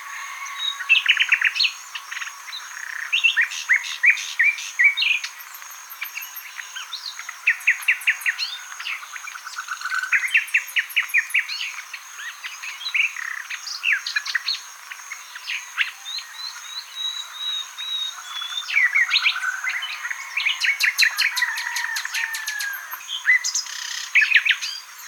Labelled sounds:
Common Nightingale (Luscinia megarhynchos)